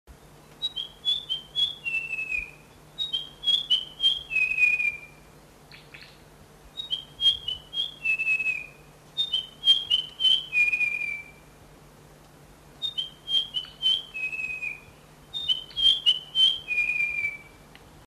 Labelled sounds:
Papuan Logrunner (Orthonyx novaeguineae)
- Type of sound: song
- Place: Lake Habbema trek, Snow Mountains, Papua, Indonesia